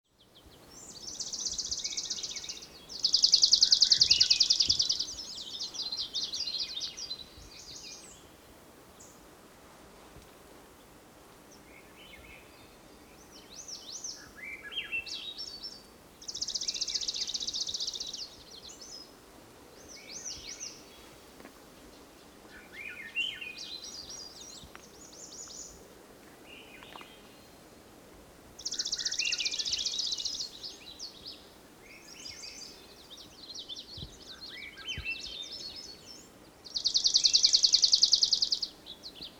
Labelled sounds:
Swamp Sparrow (Melospiza georgiana)
- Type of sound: song
- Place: Fraser-Fort George H (near Tête Jaune Cache), Fraser-Fort George, British Columbia, Canada
- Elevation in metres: 750
- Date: 1992-07-02 18:00